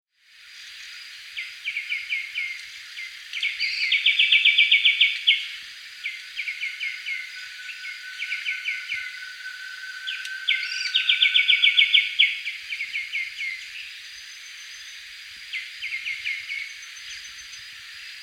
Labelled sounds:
Black-capped Becard (Pachyramphus marginatus)
- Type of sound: song
- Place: Allpahuayo - Mishana Reserve, Loreto, Peru
- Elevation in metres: 120
- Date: 2010-07-21 07:00
- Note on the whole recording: Background White-winged Becard?